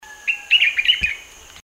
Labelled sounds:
Common Bulbul (Pycnonotus barbatus)
- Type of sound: song
- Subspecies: gabonensis
- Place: Mankon Sacred Forest, Mankon, Cameroon
- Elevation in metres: 1300
- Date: 2012-04-03